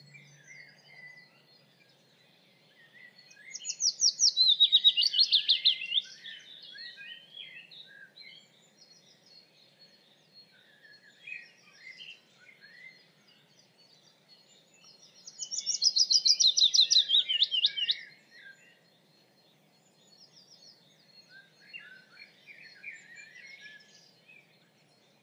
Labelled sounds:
Willow Warbler (Phylloscopus trochilus)
- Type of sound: song
- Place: Oder-Spree (near Spreenhagen), Brandenburg, Germany
- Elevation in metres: 40
- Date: 2021-04-25 05:22